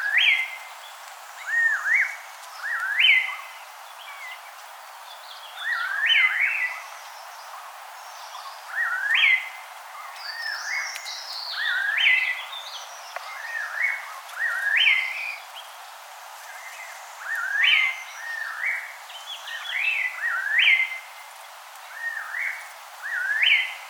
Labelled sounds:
Assam Laughingthrush (Trochalopteron chrysopterum)
- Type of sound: song